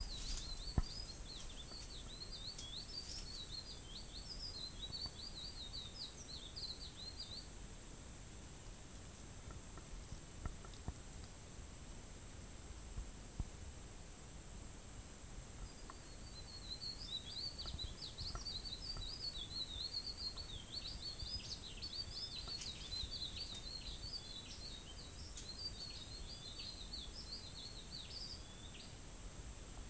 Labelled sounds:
Verditer Flycatcher (Eumyias thalassinus)
- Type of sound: song
- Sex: male
- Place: SAFE project, Sabah, Borneo, Malaysia
- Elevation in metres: 180
- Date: 2019-11-20 12:53
- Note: Applied Amplification: 5dB